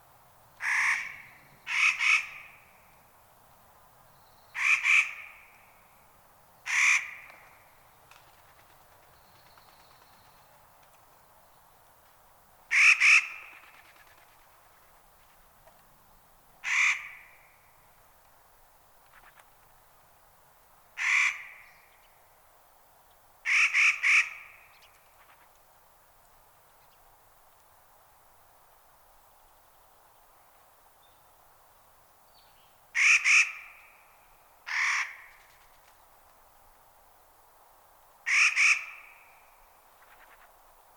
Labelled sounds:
Clark's Nutcracker (Nucifraga columbiana)
- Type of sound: call